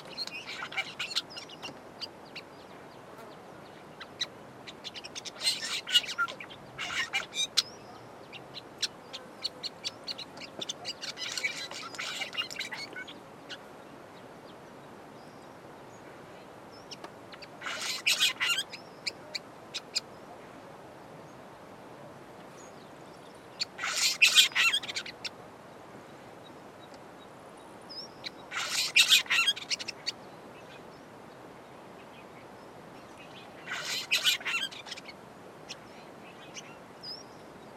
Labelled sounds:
Cape Sugarbird (Promerops cafer)
- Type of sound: song